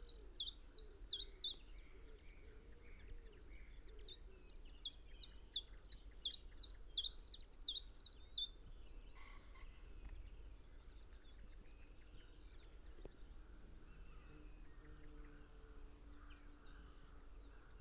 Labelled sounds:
Common Chiffchaff (Phylloscopus collybita)
- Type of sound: song